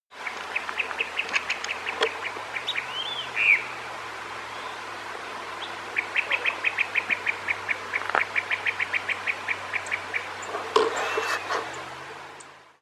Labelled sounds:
Brown-crested Flycatcher (Myiarchus tyrannulus)
- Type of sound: call
- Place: Proctor parking and trailhead, Madera Canyon, Arizona, United States
- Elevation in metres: 1400
- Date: 2015-04-20 07:41